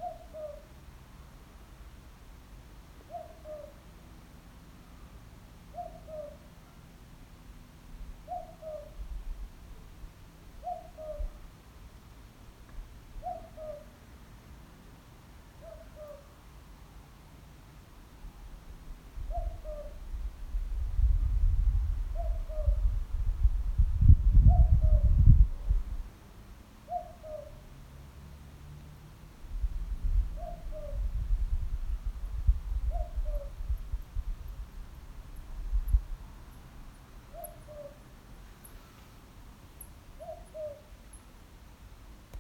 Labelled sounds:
Australian Boobook (Ninox boobook)
- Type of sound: call